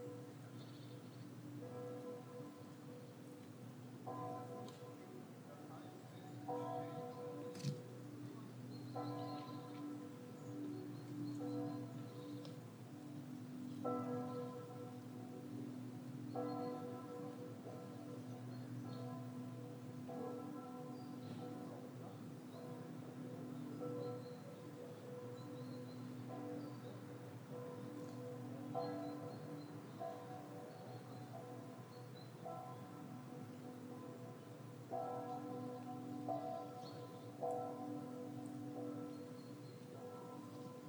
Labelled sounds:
Great Tit (Parus major)